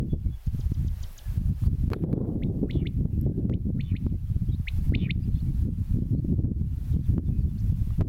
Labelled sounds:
Common Quail (Coturnix coturnix)
- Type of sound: call
- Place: Spitzkop, Smithfield, Free State, South Africa
- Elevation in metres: 1400
- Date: 2018-03-21 07:00